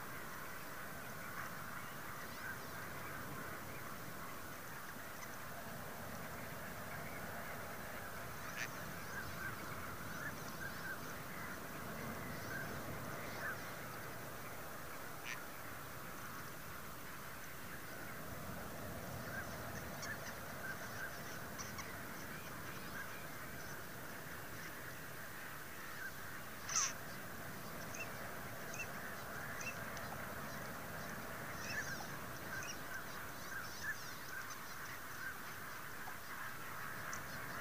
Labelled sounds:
Northern Pintail (Anas acuta)